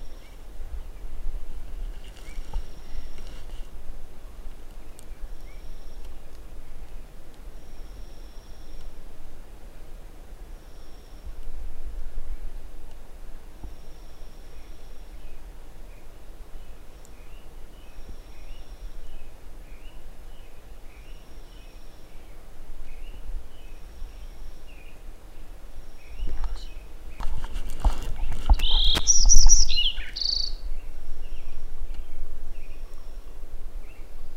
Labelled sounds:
Lincoln's Sparrow (Melospiza lincolnii)
- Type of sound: song